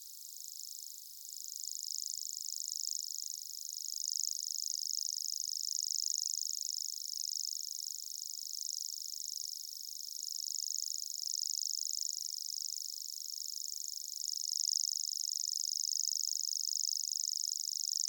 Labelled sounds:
Common Grasshopper Warbler (Locustella naevia)
- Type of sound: song
- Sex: male
- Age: adult
- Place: Rosswiesen, Aigen im Ennstal, Steiermark, Austria
- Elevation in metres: 650
- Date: 2023-05-09 01:00